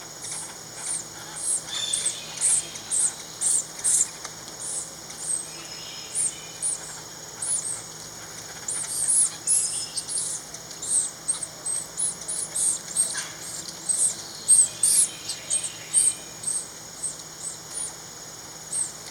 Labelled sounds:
Red-bellied Woodpecker (Melanerpes carolinus)
- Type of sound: begging call, call
- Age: juvenile
- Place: Salford Township (near Telford), Montgomery County, Pennsylvania, United States
- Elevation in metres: 90
- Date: 2018-07-31 09:44
- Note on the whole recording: Juveniles being fed suet by their mother